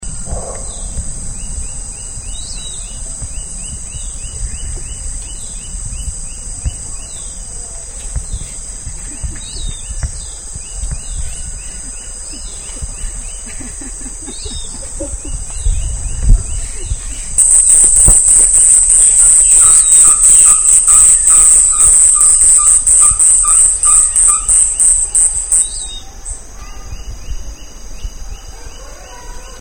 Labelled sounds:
Ferruginous Pygmy Owl (Glaucidium brasilianum)
- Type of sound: song
- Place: La Vega, Colombia
- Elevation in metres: 1500
- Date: 2009-07-18 07:00